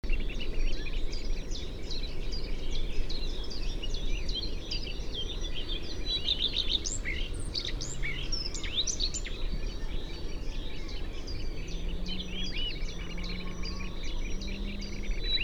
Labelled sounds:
Common Redstart (Phoenicurus phoenicurus)
- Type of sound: song
- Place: Vierhuizen, camping, Netherlands
- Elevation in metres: 0
- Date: 2011-04-24 5:54
- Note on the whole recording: much better quality after 2 minutes. Most phrases are stereotyped in 3 parts: I. single initial note always the same? maybe only lacking once. II.repetitive part. 3 to 7 equal notes, chosen from 4 types. One type much more common than the other 3. One type only in combination. usually 5 notes of dominant type. . sometimes (2 out of 56 or so phrases) 2 notetypes. 3 variable part. Needs more work. Here the bird does exceptional but brief imitations: common chiffchaff (2), Common Chaffinch (4), Magpie(2), Barn Swallow (1), Treecreeper(1), Great Tit/Blue Tit( 3?), Whitethroat(1). One of the few non-stereotyped songs is an imitation of a Willow warbler